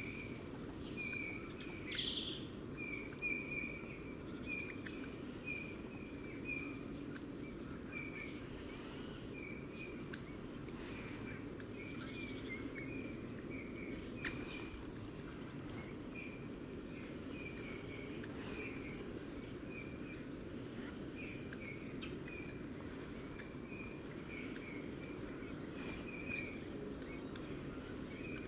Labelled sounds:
Hawfinch (Coccothraustes coccothraustes)